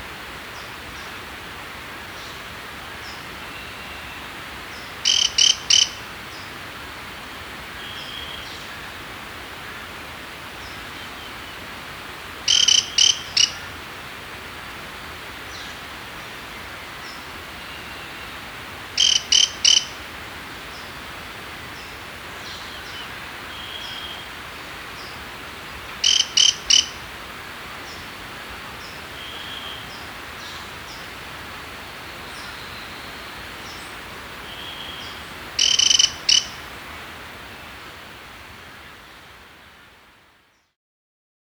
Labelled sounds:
Scale-crested Pygmy Tyrant (Lophotriccus pileatus)
- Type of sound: song